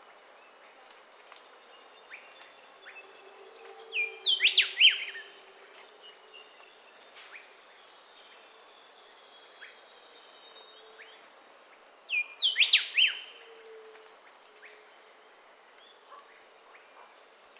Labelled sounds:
Happy Wren (Pheugopedius felix)
- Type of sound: song